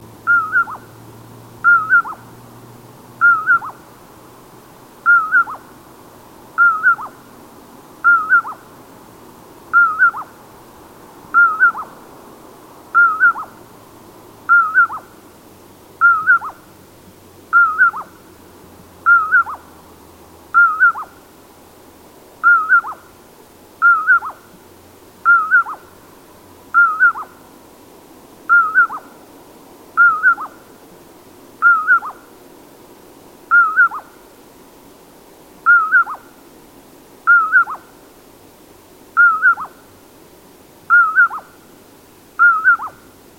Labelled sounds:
Common Poorwill (Phalaenoptilus nuttallii)
- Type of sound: call
- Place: Angeles Crest Highway mile 59.8, Los Angeles County, California, United States
- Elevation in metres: 2000
- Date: 2015-03-27 20:18
- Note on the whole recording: Natural vocalizations in a forest dominated by Jeffrey pine, white fir, and sugar pine. Equipment: Olympus LS-10, Telinga 22 inch dish, and a Sennheiser ME62 microphone. Modifications to the file: cropped